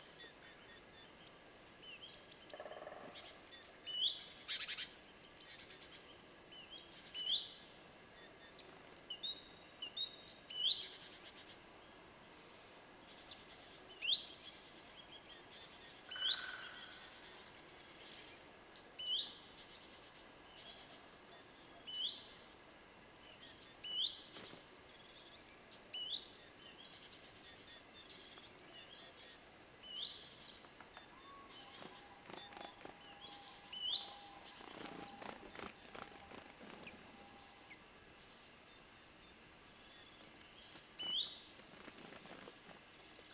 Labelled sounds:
Great Tit (Parus major)
- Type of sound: call